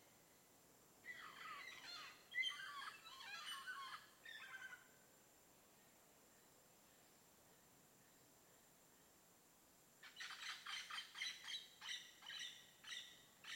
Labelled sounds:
Southern Mealy Amazon (Amazona farinosa)
- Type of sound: song